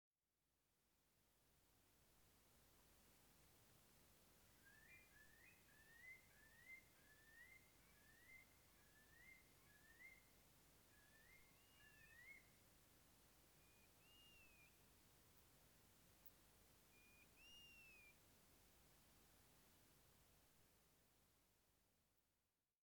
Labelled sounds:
European Golden Plover (Pluvialis apricaria)
- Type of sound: flight call
- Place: Rùm, Highland Council, Scotland, United Kingdom
- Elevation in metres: 10
- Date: 2022-04-13 21:30